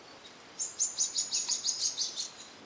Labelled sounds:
Streaked Xenops (Xenops rutilans)
- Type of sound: song
- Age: adult
- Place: Parque Estadual Altamiro de Moura Pacheco, Goianápolis, Goiás, Brazil
- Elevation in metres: 800
- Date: 2022-08-13 9:40